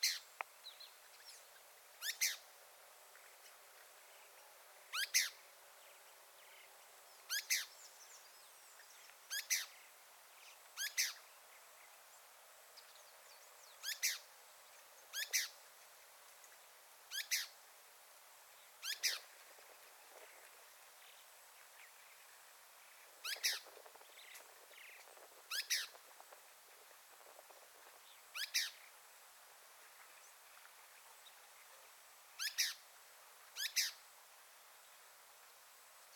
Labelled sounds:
Pale-breasted Spinetail (Synallaxis albescens)
- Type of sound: song